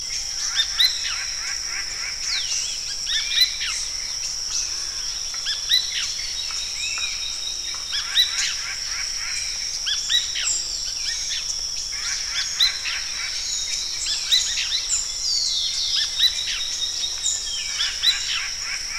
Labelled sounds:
Rufous-breasted Spinetail (Synallaxis erythrothorax)